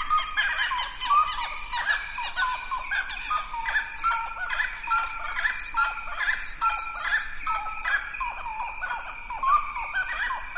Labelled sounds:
Grey-cowled Wood Rail (Aramides cajaneus)